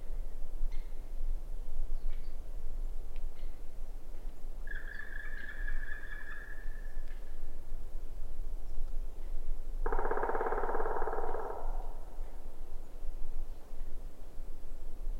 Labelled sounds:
Black Woodpecker (Dryocopus martius)